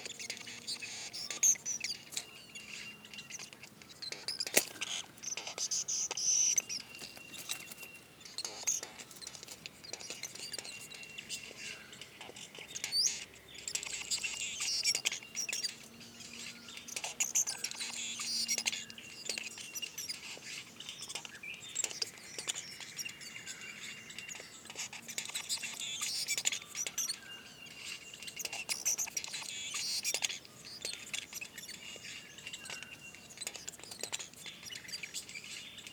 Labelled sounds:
Regent Bowerbird (Sericulus chrysocephalus)